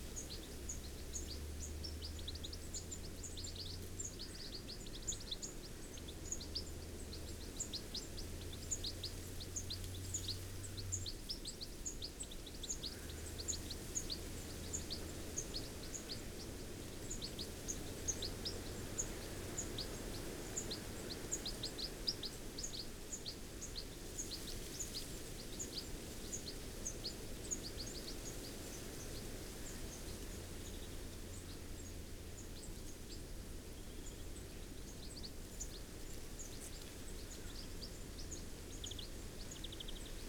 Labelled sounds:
European Goldfinch (Carduelis carduelis)